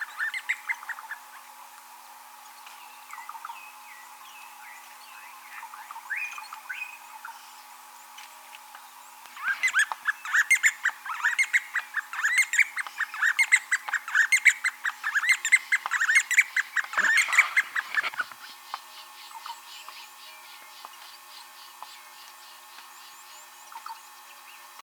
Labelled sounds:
D'Arnaud's Barbet (Trachyphonus darnaudii)
- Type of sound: song